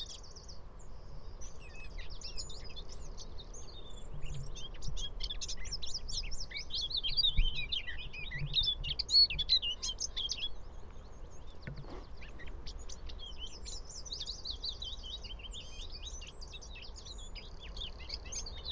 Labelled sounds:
Willow Warbler (Phylloscopus trochilus)
- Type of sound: song